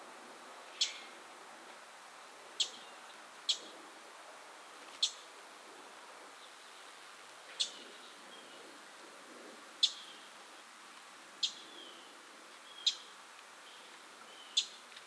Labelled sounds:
Wilson's Warbler (Cardellina pusilla)
- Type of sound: call
- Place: Lafayette, Boulder, Colorado, United States
- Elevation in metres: 1600
- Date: 2017-08-24 08:35
- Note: Low-frequency wind noise edited out; also, a distracting American Goldfinch (three song bursts) spliced out